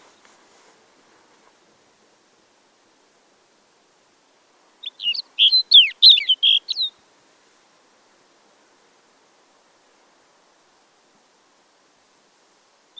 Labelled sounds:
Snow Bunting (Plectrophenax nivalis)
- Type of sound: song